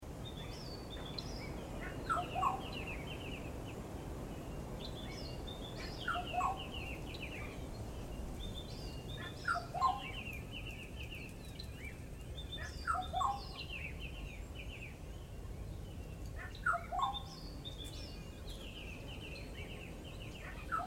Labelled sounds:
Black-headed Oriole (Oriolus larvatus)
- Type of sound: song
- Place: Hoedspruit, South Africa
- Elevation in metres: 550
- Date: 2017-10-12 10:30
- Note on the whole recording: The oriole was calling from the canopy of a very large Knobthorn tree and modified its song twice, the final song given just after it had dropped down to a small bush